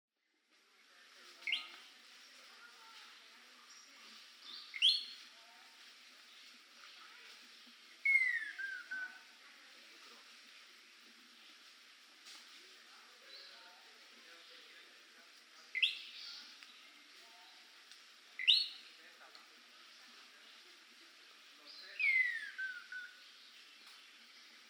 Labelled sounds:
Long-tailed Manakin (Chiroxiphia linearis)
- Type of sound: call, song
- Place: El Balsamar, San Julian, Sonsonate, El Salvador
- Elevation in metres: 500
- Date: 2013-05-04 14:00
- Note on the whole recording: Recorded at El Balsamar, Cuisnahuat, Sonsonate. Amplified recording